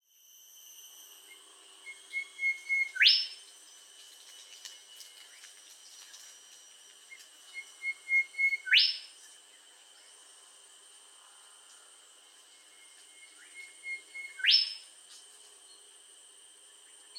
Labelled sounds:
Mangrove Whistler (Pachycephala cinerea)
- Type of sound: song, subsong
- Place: Gunung Kijang trail, Bintan Regency, Riau Islands, Indonesia
- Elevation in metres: 30
- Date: 2024-04-07 16:30